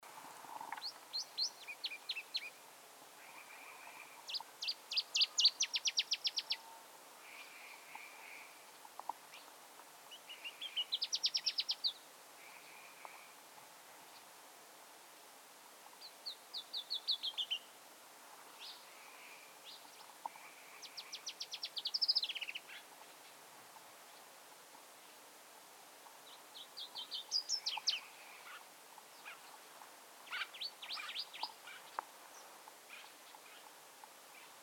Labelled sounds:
Brown Woodland Warbler (Phylloscopus umbrovirens)
- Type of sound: song
- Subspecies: yemenensis
- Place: Al Gathal, Tanomah, Aseer Province, Saudi Arabia
- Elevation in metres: 2300
- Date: 2021-12-02 07:23